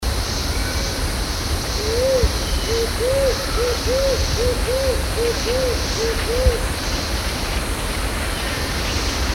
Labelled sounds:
Claret-breasted Fruit Dove (Ptilinopus viridis)
- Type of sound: song
- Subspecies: lewisii
- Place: Mt Austen, Guadalcanal, Solomon Islands
- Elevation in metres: 360
- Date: 2006-11-20 06:30
- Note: Not seen. Tape ref. B 577